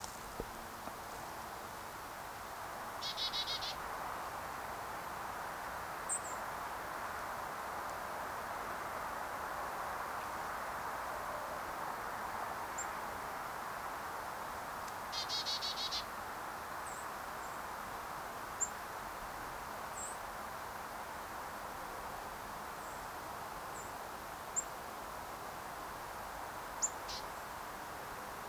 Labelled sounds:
Carolina Chickadee (Poecile carolinensis)
- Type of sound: call, sparrows kicking leaves
- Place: Valley Forge National Historical Park, Montgomery County, Pennsylvania, United States
- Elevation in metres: 60
- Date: 2017-01-16 14:41